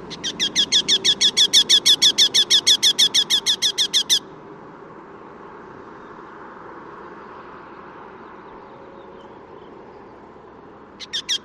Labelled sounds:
Eurasian Wryneck (Jynx torquilla)
- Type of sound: song